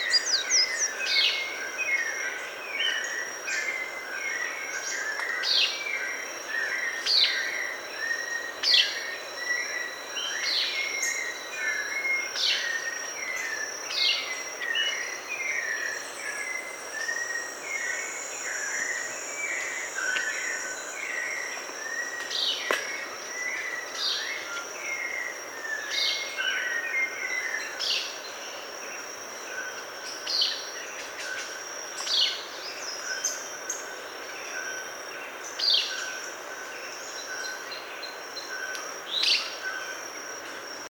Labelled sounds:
Black-capped Foliage-gleaner (Philydor atricapillus)
- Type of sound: call